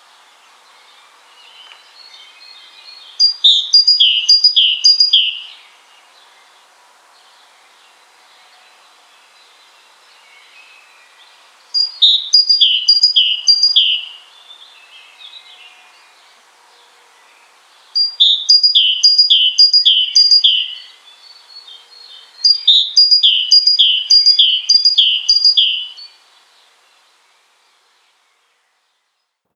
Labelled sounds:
Great Tit (Parus major)
- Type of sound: song